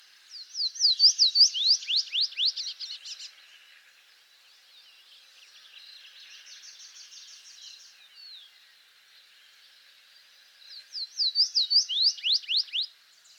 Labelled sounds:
Cinnamon-rumped Seedeater (Sporophila torqueola)
- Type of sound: song
- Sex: male
- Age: adult
- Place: Reyes Etla, Reyes Etla, Oaxaca, Mexico
- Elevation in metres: 1600
- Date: 2021-06-24 07:30